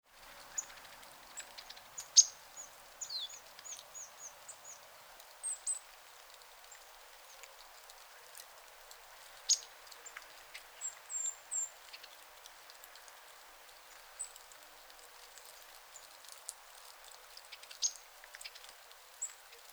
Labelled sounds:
Marsh Tit (Poecile palustris)
- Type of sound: call
- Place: Gmina Lipowiec Kościelny, mławski, mazowieckie, Poland
- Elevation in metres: 160
- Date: 2017-01-31 11:00